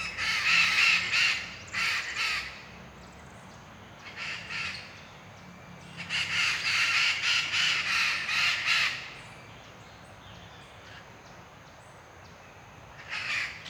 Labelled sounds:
Chestnut-fronted Macaw (Ara severus)